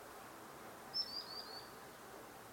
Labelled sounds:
Common Sandpiper (Actitis hypoleucos)
- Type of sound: flight call, nocturnal flight call
- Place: Bidasoaldea (near Hondarribia), Gipuzkoa, Euskadi, Spain
- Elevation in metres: 10
- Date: 2021-04-24 23:30